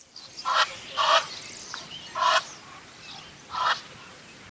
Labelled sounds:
Egyptian Goose (Alopochen aegyptiaca)
- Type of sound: call
- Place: Kiesgruben Wallendorf, Sachsen-Anhalt, Germany
- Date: 2007-08-26